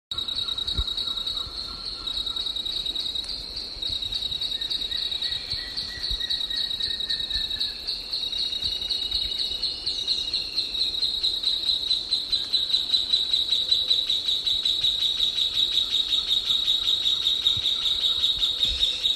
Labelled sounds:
Plain-winged Woodcreeper (Dendrocincla turdina)
- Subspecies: turdina
- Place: PROCOSARA, PN San Rafael, Paraguay
- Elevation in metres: 200
- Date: 2006-11-30 07:13